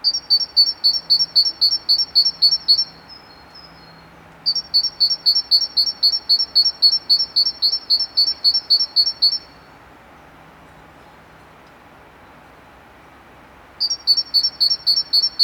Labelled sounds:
Great Tit (Parus major)
- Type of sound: song